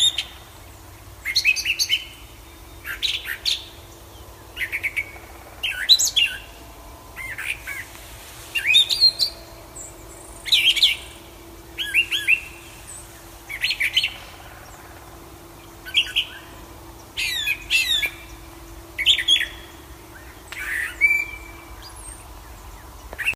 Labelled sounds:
Brown Thrasher (Toxostoma rufum)
- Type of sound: song